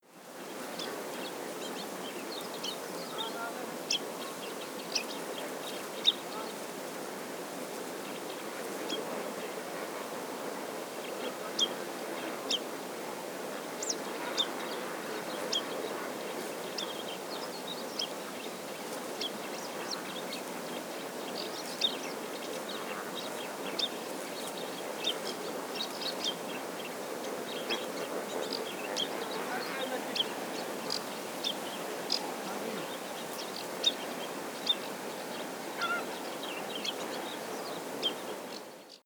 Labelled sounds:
Plain-backed Pipit (Anthus leucophrys)
- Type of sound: call
- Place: 10000 Flamingo Lodge, Ethiopia
- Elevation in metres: 1600
- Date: 2018-10-26 16:00